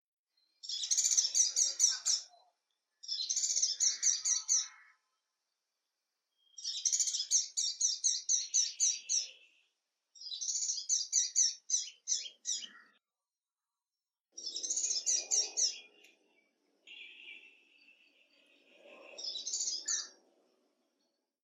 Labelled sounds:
Purple-rumped Sunbird (Leptocoma zeylonica)
- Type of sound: call
- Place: Chelamattom part, Ernakulam, Kerala, India
- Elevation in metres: 20
- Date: 2016-09-05 09:30
- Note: male calling from a mango tree 9 ft above